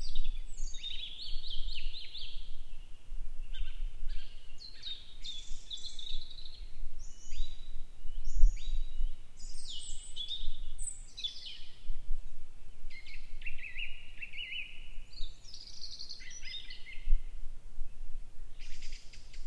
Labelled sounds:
Song Thrush (Turdus philomelos)
- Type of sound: song